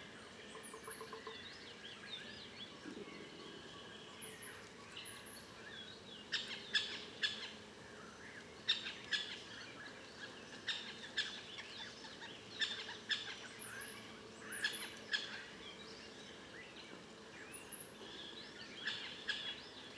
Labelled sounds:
Golden-cheeked Woodpecker (Melanerpes chrysogenys)